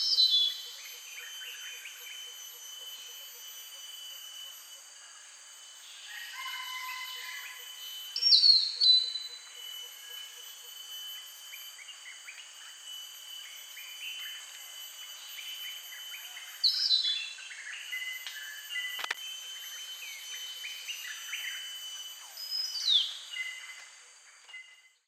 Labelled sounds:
Blue-rumped Parrot (Psittinus cyanurus)
- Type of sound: song
- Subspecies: cyanurus
- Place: Rifle Range Link, CCNR, Singapore
- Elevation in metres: 60
- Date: 2021-04-26 08:30